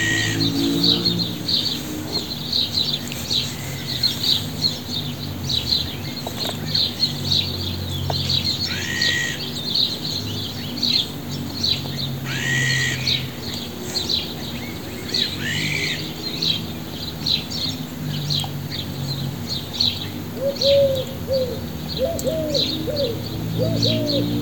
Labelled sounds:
Eurasian Collared Dove (Streptopelia decaocto)
- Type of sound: song